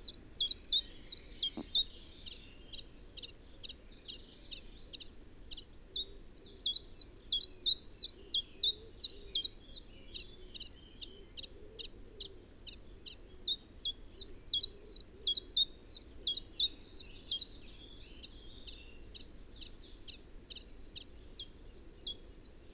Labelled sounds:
Common Chiffchaff (Phylloscopus collybita)
- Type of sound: song